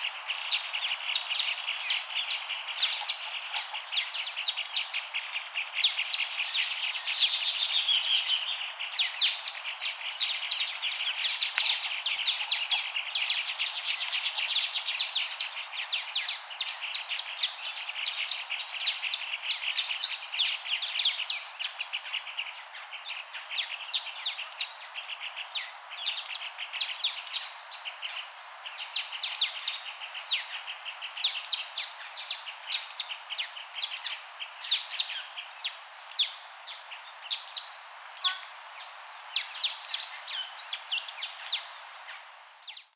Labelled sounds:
Mountain Bulbul (Ixos mcclellandii)
- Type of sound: song